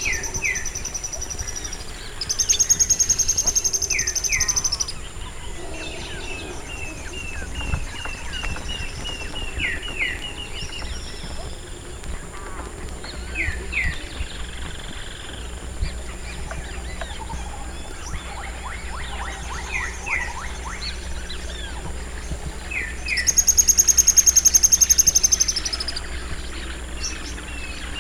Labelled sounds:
Varzea Piculet (Picumnus varzeae)
- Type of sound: song